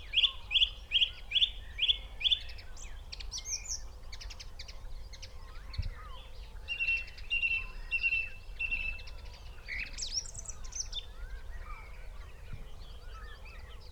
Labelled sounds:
Song Thrush (Turdus philomelos)
- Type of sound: song